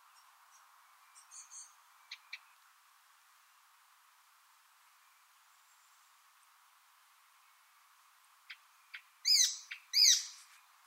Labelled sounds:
Icterine Warbler (Hippolais icterina)
- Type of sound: song